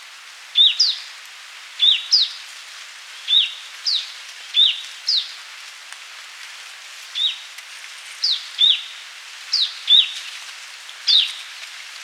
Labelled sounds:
Hill Prinia (Prinia superciliaris)